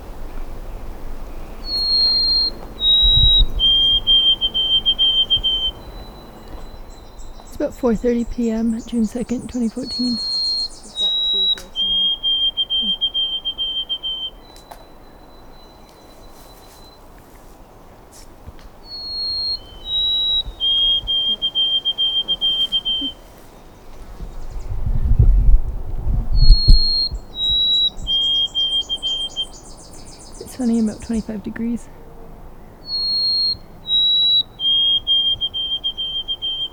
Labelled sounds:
White-throated Sparrow (Zonotrichia albicollis)
- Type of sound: song
- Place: Slave Lake, Alberta, Canada
- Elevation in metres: 600
- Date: 2014-06-02 16:30